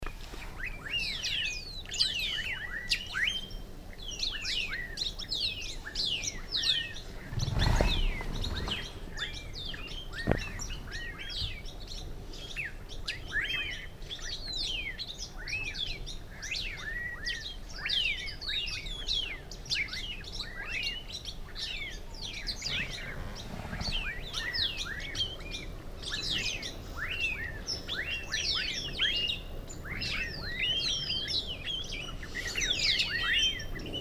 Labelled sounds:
Melodious Blackbird (Dives dives)
- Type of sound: call, song
- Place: Montaña de Izopo, Francisco Morazán, Honduras
- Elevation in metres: 1600
- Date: 2016-02-21 15:00